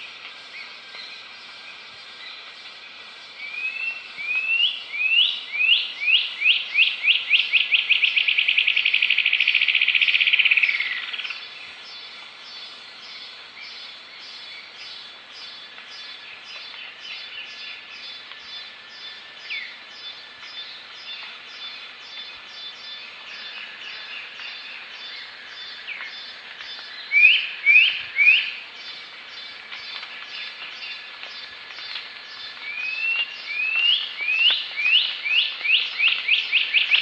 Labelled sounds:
Cinereous Antshrike (Thamnomanes caesius)
- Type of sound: song